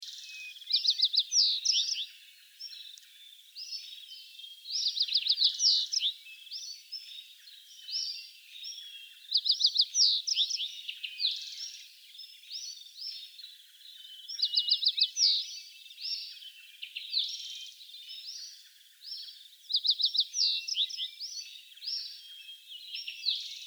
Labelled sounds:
Yellow-eyed Junco (Junco phaeonotus)
- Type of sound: dawn song
- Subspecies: palliatus
- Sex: male
- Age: adult
- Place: Pinery Canyon, Chiricahua Mountains, Cochise County, Arizona, United States
- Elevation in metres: 2100
- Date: 2020-06-25 04:44
- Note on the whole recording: not seen; from partly burned slope; first of two recorded here on this date